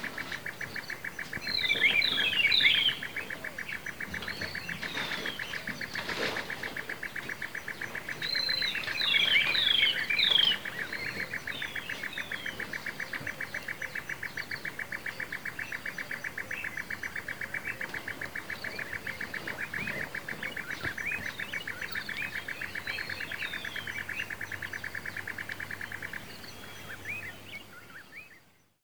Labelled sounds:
Slender-tailed Nightjar (Caprimulgus clarus)
- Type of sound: song